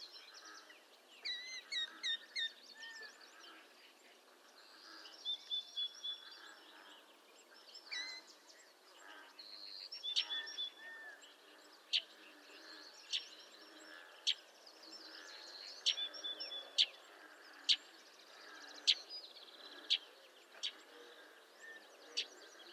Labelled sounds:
Northern Mockingbird (Mimus polyglottos)
- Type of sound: song